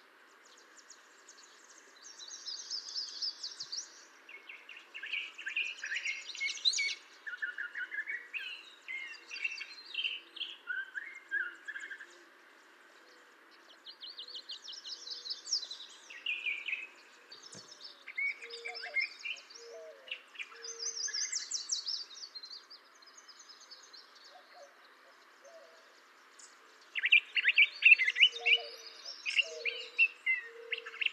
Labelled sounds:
Curve-billed Thrasher (Toxostoma curvirostre)